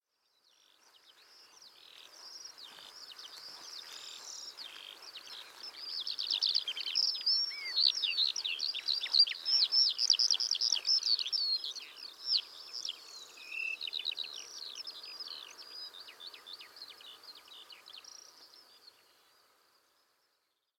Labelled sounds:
Eurasian Skylark (Alauda arvensis)
- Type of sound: song
- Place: Jaunay-Clan (Vienne), France
- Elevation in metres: 104
- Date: 2003-05-30 19:00